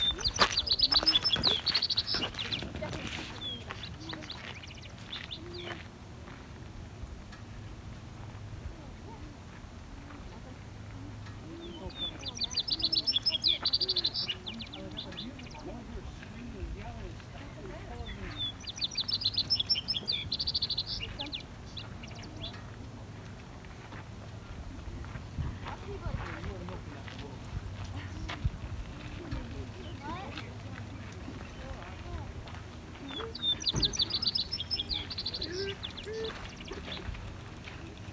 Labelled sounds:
Vesper Sparrow (Pooecetes gramineus)
- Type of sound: song
- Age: adult
- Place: Lagerman Reservoir, Boulder Cty, Colorado, United States
- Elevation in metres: 1600
- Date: 2020-04-25 14:15